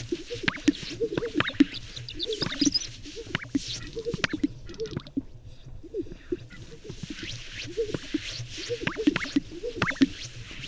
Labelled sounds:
Sage Grouse (Centrocercus urophasianus)
- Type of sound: lekking